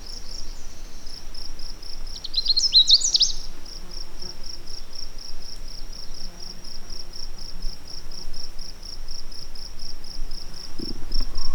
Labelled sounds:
Canada Warbler (Cardellina canadensis)
- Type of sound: song